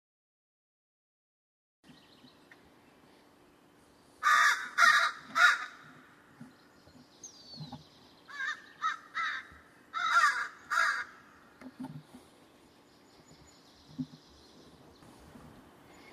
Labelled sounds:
American Crow (Corvus brachyrhynchos)
- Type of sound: call
- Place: Kiantone (near Jamestown), Chautauqua County, New York, United States
- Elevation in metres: 480
- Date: 2021-06-12 06:00